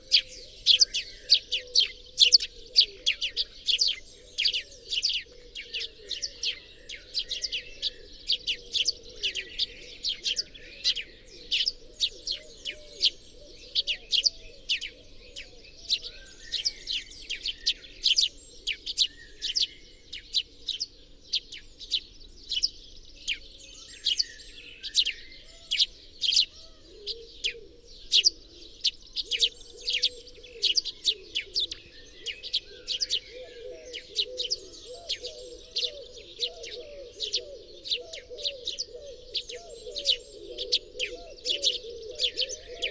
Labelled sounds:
Eurasian Tree Sparrow (Passer montanus)
- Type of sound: call
- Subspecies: montanus
- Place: Ryedale District (near Helperthorpe), North Yorkshire, England, United Kingdom
- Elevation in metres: 80
- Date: 2018-04-22 04:00